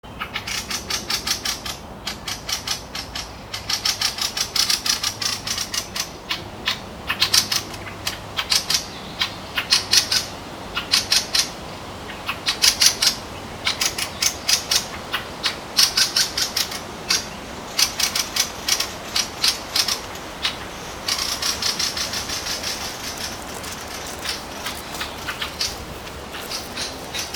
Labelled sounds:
Fieldfare (Turdus pilaris)
- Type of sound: alarm call
- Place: Cheboksary, gorod Cheboksary, Chuvashskaya Respublika, Russian Federation
- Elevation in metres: 70
- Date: 2015-06-05 11:30